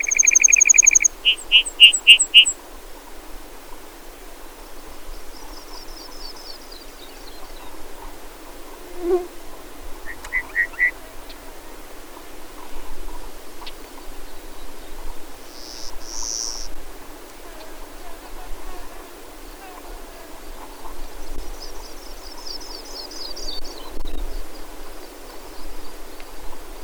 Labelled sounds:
Lark Bunting (Calamospiza melanocorys)
- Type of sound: song